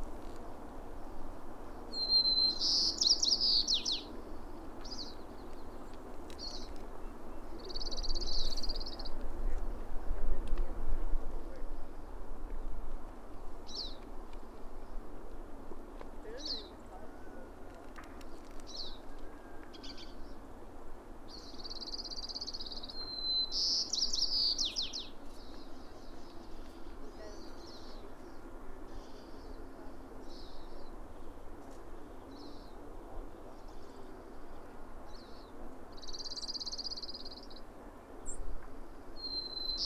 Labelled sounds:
White-crowned Sparrow (Zonotrichia leucophrys)
- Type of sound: song